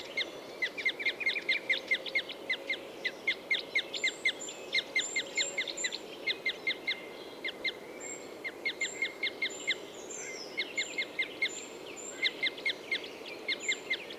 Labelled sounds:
Red Crossbill (Loxia curvirostra)
- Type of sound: call